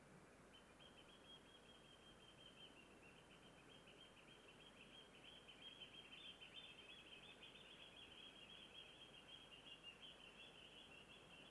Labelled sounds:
Eurasian Oystercatcher (Haematopus ostralegus)
- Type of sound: call
- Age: adult
- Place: Kinloch, Isle of Rum, Scotland, United Kingdom
- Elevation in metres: 10
- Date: 2021-04-02 03:05